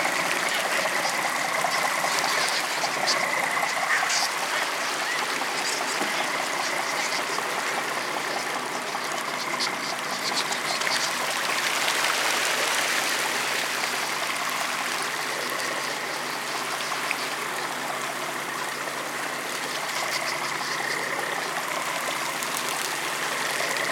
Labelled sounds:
Fluttering Shearwater (Puffinus gavia)
- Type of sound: call